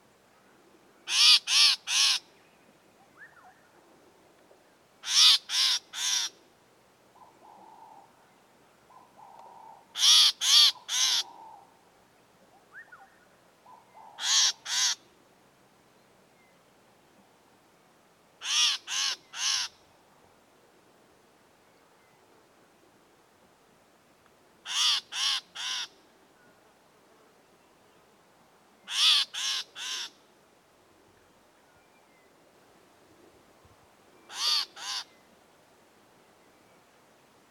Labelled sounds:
Southern Tchagra (Tchagra tchagra)
- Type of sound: alarm call